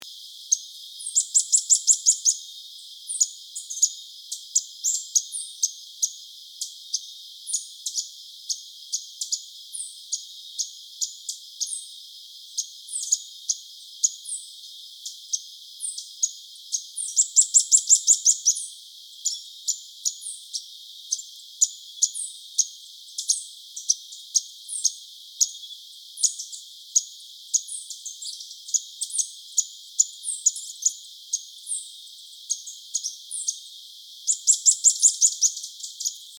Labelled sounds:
Streaked Xenops (Xenops rutilans)
- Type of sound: song
- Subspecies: peruvianus
- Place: Old Loja-Zamora road, Zamora-Chinchipe, Ecuador
- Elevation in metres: 1400
- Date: 2007-12-23 10:00